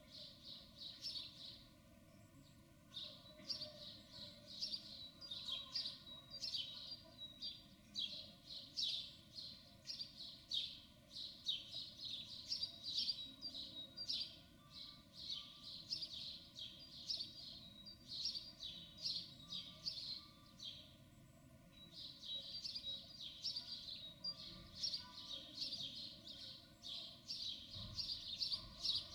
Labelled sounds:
House Sparrow (Passer domesticus)